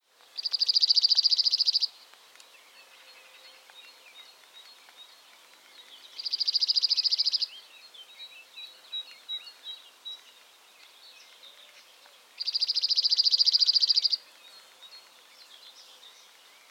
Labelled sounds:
Cirl Bunting (Emberiza cirlus)
- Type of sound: song
- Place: Karlsruhe (near Weingarten (Baden)), Karlsruhe, Baden-Württemberg, Germany
- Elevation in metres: 190
- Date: 2020-05-03 10:00